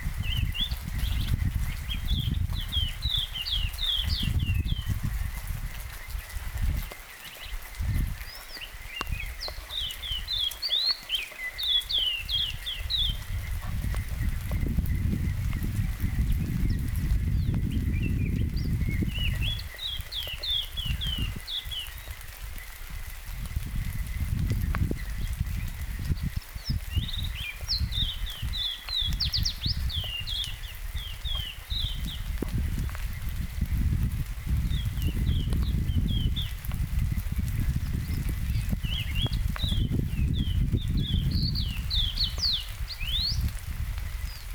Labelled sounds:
Cape White-eye (Zosterops virens)
- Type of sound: call